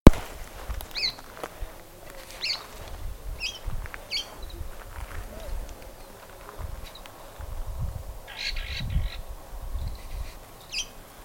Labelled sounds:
Sooty Thrush (Turdus nigrescens)
- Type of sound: song
- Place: Volcan Irazu National Park, Costa Rica
- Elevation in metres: 3400
- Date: 2019-03-10 08:30